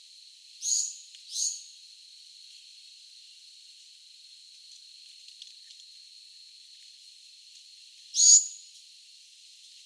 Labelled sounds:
Eye-ringed Flatbill (Rhynchocyclus brevirostris)
- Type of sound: call
- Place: Calakmul, Campeche, Mexico
- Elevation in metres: 240
- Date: 2016-08-17 14:30